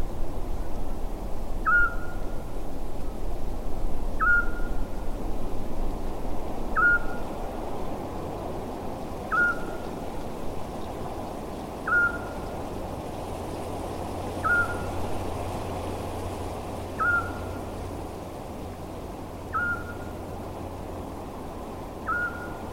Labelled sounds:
Eurasian Scops Owl (Otus scops)
- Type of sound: song